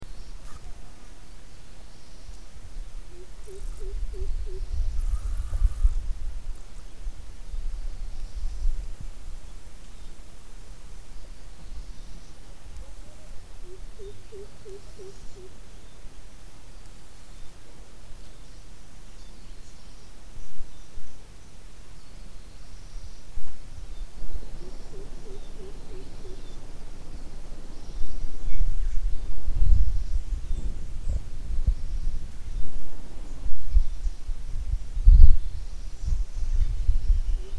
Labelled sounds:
Greater Coucal (Centropus sinensis)
- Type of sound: song
- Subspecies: parroti
- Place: India Aprora Woods, Goa, India
- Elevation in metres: 20
- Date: 2010-01-08